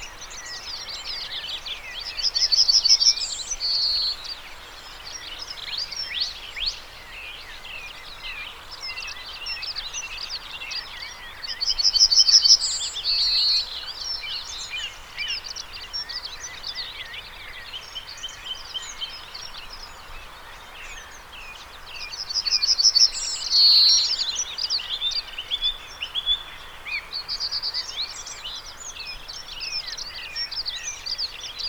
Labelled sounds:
Yellowhammer (Emberiza citrinella)
- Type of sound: song